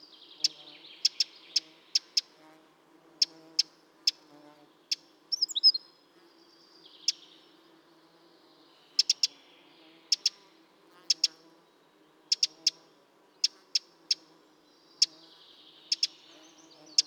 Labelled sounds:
Eurasian Wren (Troglodytes troglodytes)
- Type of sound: alarm call